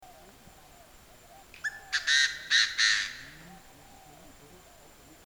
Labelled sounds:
Chinese Francolin (Francolinus pintadeanus)
- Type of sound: song
- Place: Andong Bor Community Forest, Oddar Meanchey Province, Cambodia
- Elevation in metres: 65
- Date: 2010-11-06 18:45